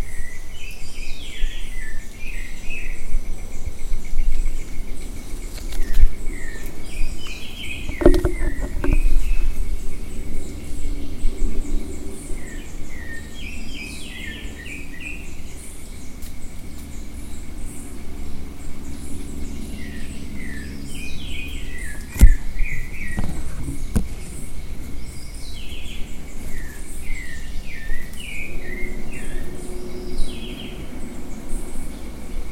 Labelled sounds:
White-breasted Wood Wren (Henicorhina leucosticta)
- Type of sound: song